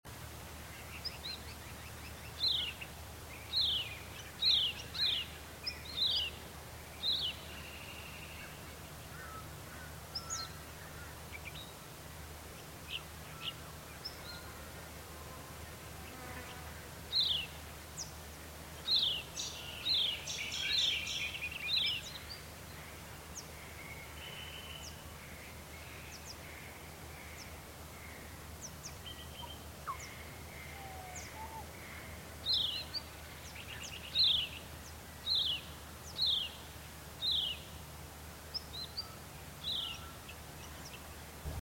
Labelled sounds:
Horsfield's Bronze Cuckoo (Chrysococcyx basalis)
- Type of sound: call
- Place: Broome Bird Observatory, Western Australia, Australia
- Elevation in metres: 20
- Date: 2018-07-26 08:41
- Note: Calling from top of dead tree. Recording amplified with lower frequency noise reduced